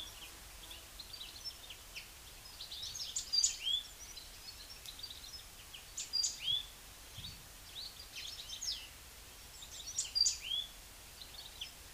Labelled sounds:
Great Tit (Parus major)
- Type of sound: call